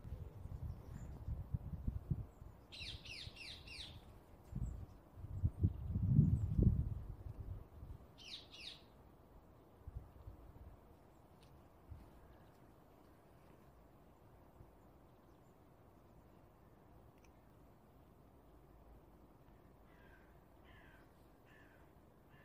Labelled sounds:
Rose-ringed Parakeet (Psittacula krameri)
- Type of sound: call